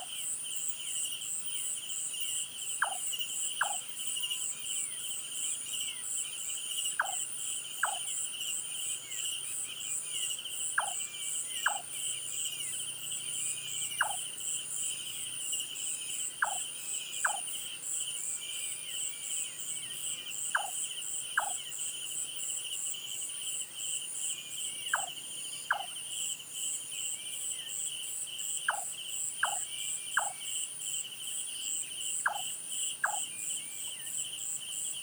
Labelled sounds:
Large-tailed Nightjar (Caprimulgus macrurus)
- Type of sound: song